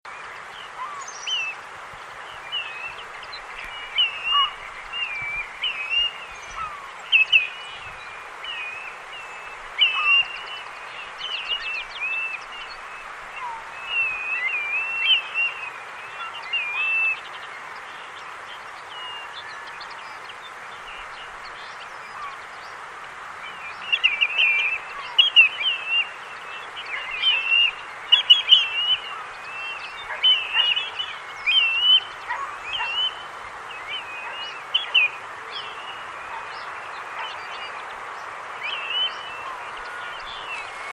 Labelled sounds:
Grey Plover (Pluvialis squatarola)
- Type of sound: song
- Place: Estuário do Cávado (near Fão), Esposende, Braga, Portugal
- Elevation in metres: 0
- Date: 2017-03-11 10:48